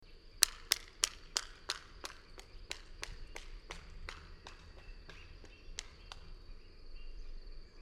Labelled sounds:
European Nightjar (Caprimulgus europaeus)
- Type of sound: wings
- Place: Gmina Stary Brus (near Kołacze), włodawski, lubelskie, Poland
- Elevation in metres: 160
- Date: 2020-05-06 22:00